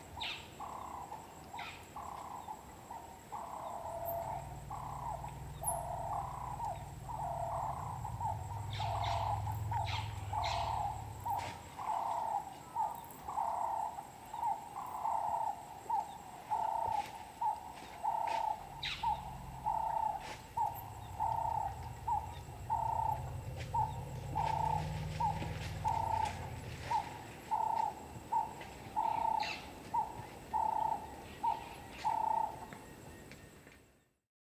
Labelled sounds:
Ring-necked Dove (Streptopelia capicola)
- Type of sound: song